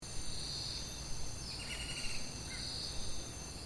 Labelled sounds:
White-browed Piculet (Sasia ochracea)
- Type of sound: song
- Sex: male
- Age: adult
- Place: Protection forest, five point count on forest interior, Laos university demostration forest, Vientiane Prefecture, Laos
- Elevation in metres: 340
- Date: 2018-11-09 18:00
- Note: Male heard on forest interior near a forest gap in a bamboo dominated forest from understory. Recording distance was 20 meters. perhaps